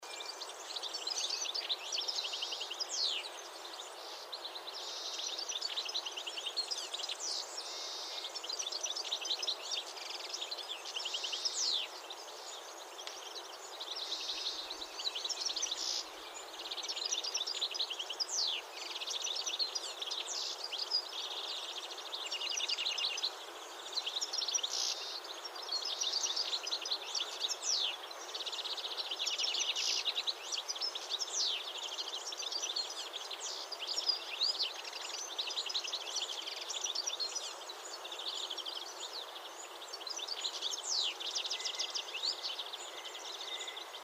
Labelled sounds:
European Goldfinch (Carduelis carduelis)
- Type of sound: song
- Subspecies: parva
- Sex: male
- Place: universidad pablo olavide, sevilla, andalucía, Spain
- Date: 2015-04-08
- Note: This campus have a little forest, an open area and two little lagoons. Este campus universitario dispone de un pastizal abierto, un pequeño bosque y dos lagunitas